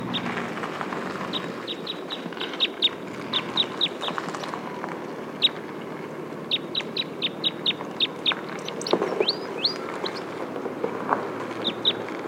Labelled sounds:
Red Crossbill (Loxia curvirostra)
- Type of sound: flight call, song
- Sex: male
- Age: adult
- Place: Grassy Hollow, Angeles National Forest, Los Angeles County, California, United States
- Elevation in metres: 2200
- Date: 2020-01-20 10:48
- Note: Type 2 flight calls recorded in an area with Jeffrey pine, white fir, and sugar pine in moderately windy conditions. A short burst of song is also audible starting at 0:08. Human voices and an approaching car are also audible. Equipment: Sony PCM-M10 recorder, Sennheiser ME62 microphone, and a Telinga 22 inch parabola hand-held